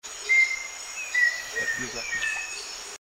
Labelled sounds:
Black-faced Antthrush (Formicarius analis)
- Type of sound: song
- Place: Bosque del Rio Tigre Lodge, Osa Peninsula, Costa Rica
- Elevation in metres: 130
- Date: 2014-01-20 07:00